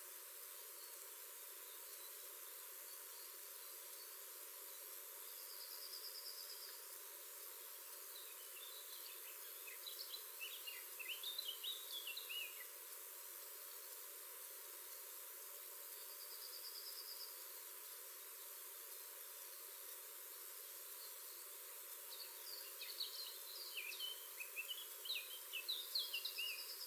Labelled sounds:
Eurasian Blackcap (Sylvia atricapilla)
- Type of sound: song